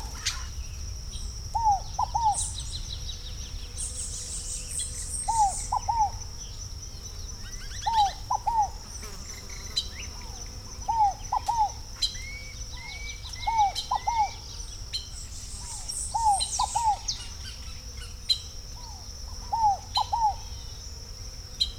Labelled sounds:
Scaled Dove (Columbina squammata)
- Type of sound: song